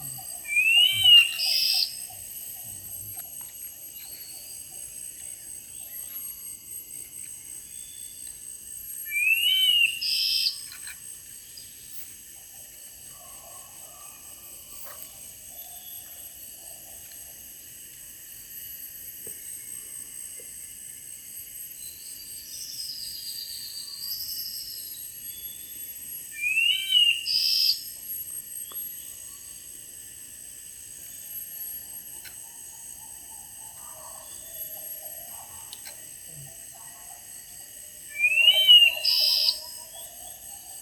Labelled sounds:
White-necked Babbler (Stachyris leucotis)
- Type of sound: song
- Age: adult
- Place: KM12 Viewpoint, Bala Sector, Hala-Bala Wildlife Sanctuary, Thailand
- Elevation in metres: 440
- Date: 2022-07-01 08:30